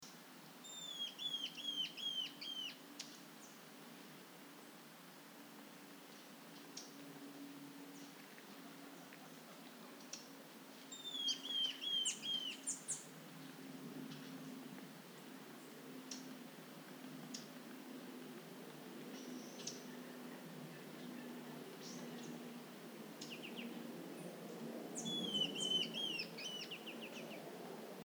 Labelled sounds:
Chestnut-crowned Becard (Pachyramphus castaneus)
- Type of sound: song
- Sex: male
- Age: adult
- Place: Reserva Ecológica dos Petroleiros, Tinguá, Nova Iguaçu, RJ, Brazil
- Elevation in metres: 90
- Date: 2018-06-06 12:00